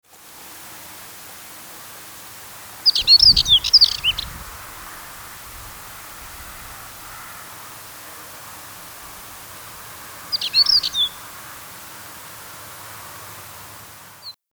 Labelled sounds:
Spectacled Warbler (Curruca conspicillata)
- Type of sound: song
- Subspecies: orbitalis
- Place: Barranco de la Torre, Fuerteventura, Spain
- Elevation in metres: 40